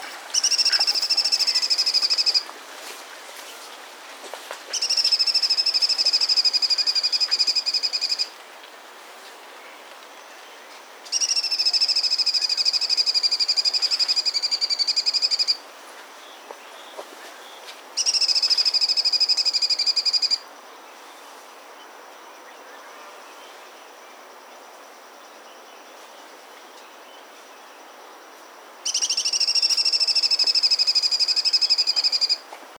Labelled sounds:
Fork-tailed Sunbird (Aethopyga christinae)
- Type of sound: call